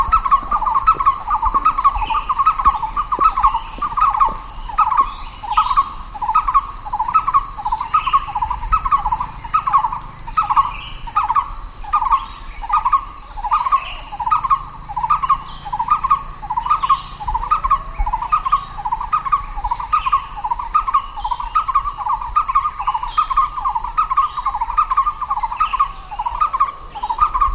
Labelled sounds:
Moustached Barbet (Psilopogon incognitus)
- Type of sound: song
- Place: Khao Yai, Thailand
- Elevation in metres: 750
- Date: 2015-03-16 08:30
- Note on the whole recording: Moustached is the undulated song. Green-eared the monotonous one